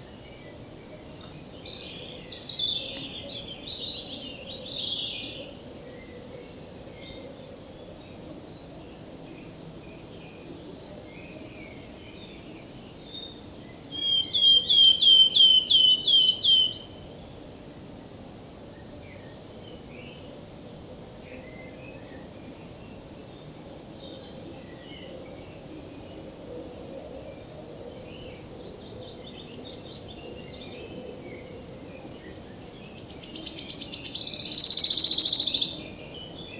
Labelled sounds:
Wood Warbler (Phylloscopus sibilatrix)